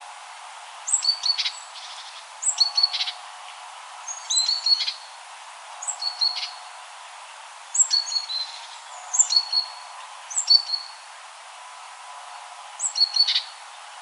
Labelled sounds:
Great Tit (Parus major)
- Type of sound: call
- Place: Augsburg, Hugenotten Weg, Germany
- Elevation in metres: 500
- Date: 2014-01-28 09:30